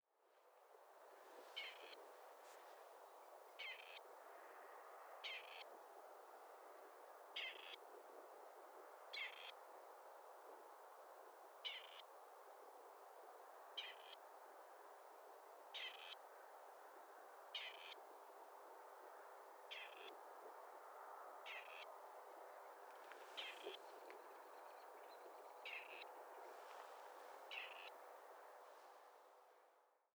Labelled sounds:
Grey Partridge (Perdix perdix)
- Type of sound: song
- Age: adult
- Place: Ludwigsburg (near Markgröningen), Stuttgart, Baden-Württemberg, Germany
- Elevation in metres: 280
- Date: 2023-03-03 18:34
- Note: Schönbühlhof: Feldflur 1 Re-BW-238 / SNW_22 (MsB-Re). HPF 400 Hz 48 dB (wind noise). Recording set Monitoring seltener Brutvögel - Rebhuhn Perdix perdix